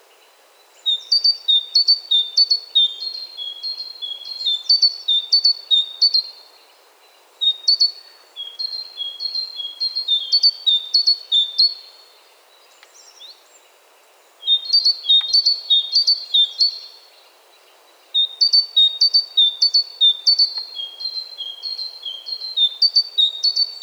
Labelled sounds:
Great Tit (Parus major)
- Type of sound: song